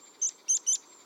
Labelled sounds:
Meadow Pipit (Anthus pratensis)
- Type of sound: flight call
- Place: Carneville, Manche, Normandie, France
- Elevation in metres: 80
- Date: 2020-11-04 09:30